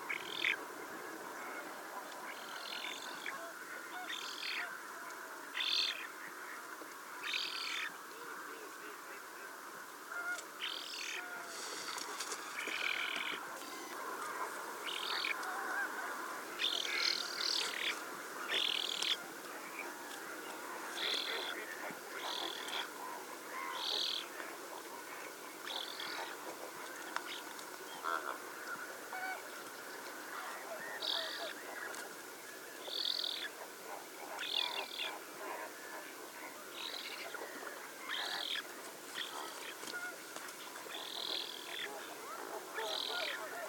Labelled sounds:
Eurasian Spoonbill (Platalea leucorodia)
- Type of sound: call